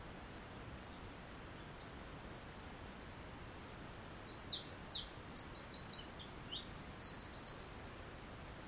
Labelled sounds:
Eurasian Wren (Troglodytes troglodytes)
- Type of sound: song
- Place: Plévin, Côtes-d'Armor, Bretagne, France
- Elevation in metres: 190
- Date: 2019-08-16 07:00